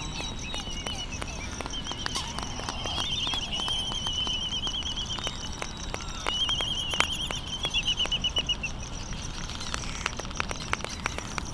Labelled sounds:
Laysan Albatross (Phoebastria immutabilis)